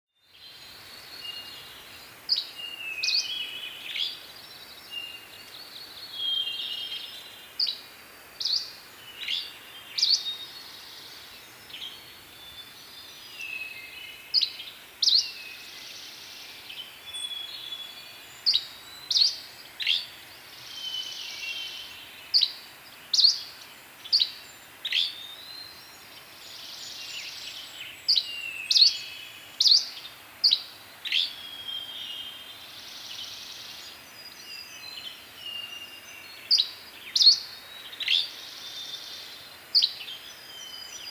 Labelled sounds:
American Dusky Flycatcher (Empidonax oberholseri)
- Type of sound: call, song
- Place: Yuba Pass, Tahoe National Forest, Sierra Co, California, United States
- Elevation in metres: 2100
- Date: 2013-05-16 05:42